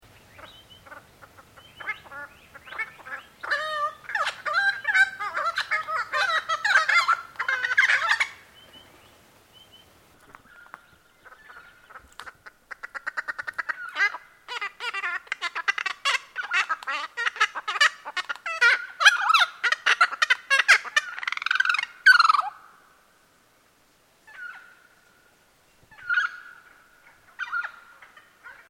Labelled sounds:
Noisy Friarbird (Philemon corniculatus)
- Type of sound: song
- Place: Capertee Valley, NSW, Australia
- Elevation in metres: 377
- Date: 2000-07-29 16:40
- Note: 2 song phrases, calls at end